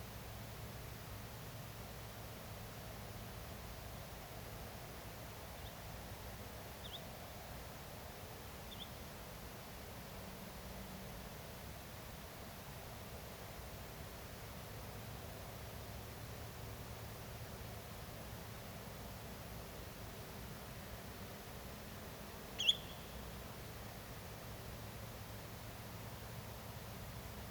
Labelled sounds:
Spotted Redshank (Tringa erythropus)
- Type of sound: nocturnal flight call
- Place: Marki, powiat wołomiński, mazowieckie, Poland
- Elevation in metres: 80
- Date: 2021-08-13 01:30